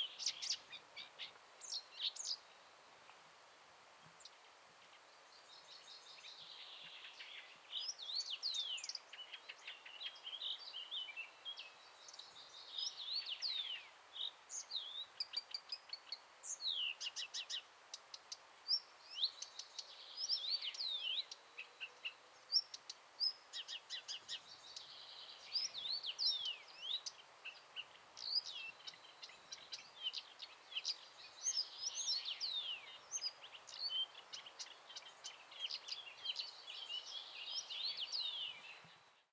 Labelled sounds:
Blyth's Reed Warbler (Acrocephalus dumetorum)
- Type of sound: song